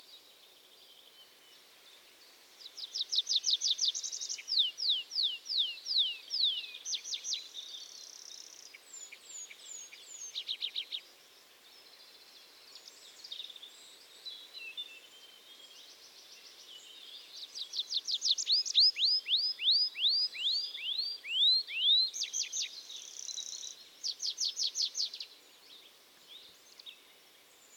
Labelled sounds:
Tree Pipit (Anthus trivialis)
- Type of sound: song
- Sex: male
- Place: Mons, Hainaut, Wallonie, Belgium
- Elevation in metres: 70
- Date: 2020-06-15 10:30
- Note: Song without the part during the display fight.light wind in the trees. HP Filter 1000Hz, -6dB. Telinga Pro 5 + Mixpre3